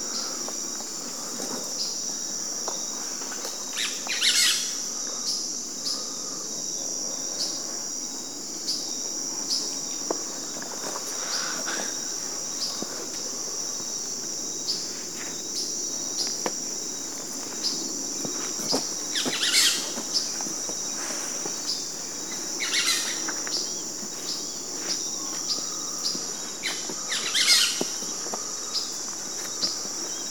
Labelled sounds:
Santarem Parakeet (Pyrrhura amazonum)
- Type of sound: call